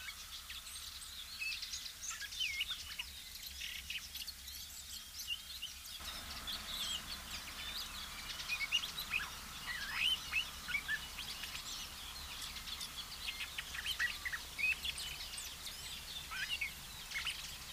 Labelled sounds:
Song Thrush (Turdus philomelos)
- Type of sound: subsong